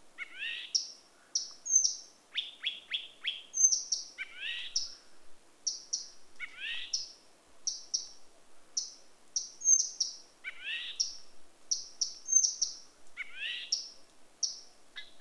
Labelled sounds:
Blyth's Reed Warbler (Acrocephalus dumetorum)